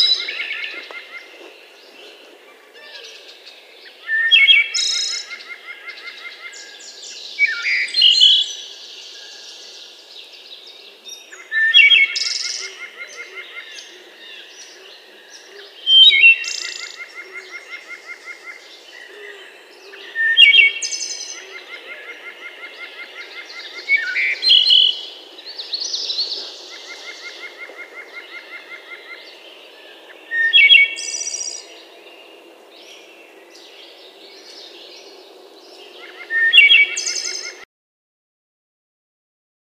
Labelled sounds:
Wood Thrush (Hylocichla mustelina)
- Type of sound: song